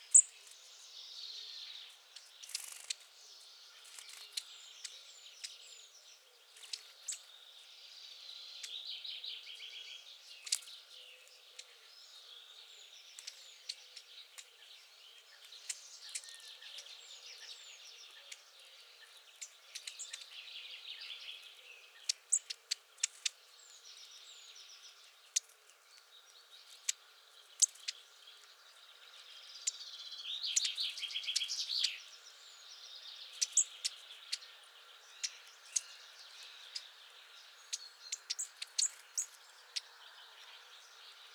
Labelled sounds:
Long-tailed Tit (Aegithalos caudatus)